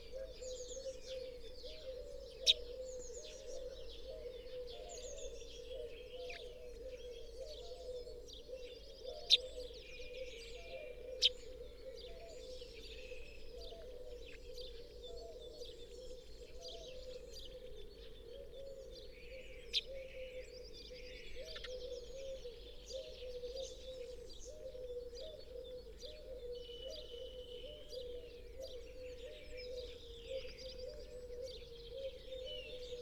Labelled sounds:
Eurasian Tree Sparrow (Passer montanus)
- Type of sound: call
- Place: Ryedale District (near Helperthorpe), North Yorkshire, England, United Kingdom
- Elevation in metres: 80
- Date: 2016-04-23 05:45